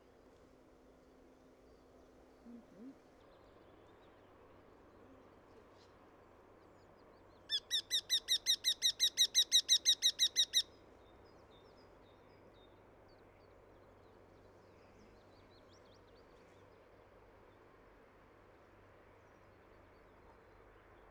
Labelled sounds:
Eurasian Wryneck (Jynx torquilla)
- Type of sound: song